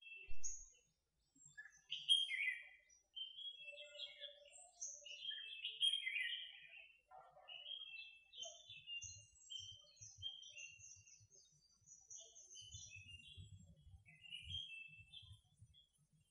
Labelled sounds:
Red-whiskered Bulbul (Pycnonotus jocosus)
- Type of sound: song
- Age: adult
- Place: Xia Men Shi, Fu Jian Sheng, China
- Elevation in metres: 60
- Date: 2023-04-27 08:44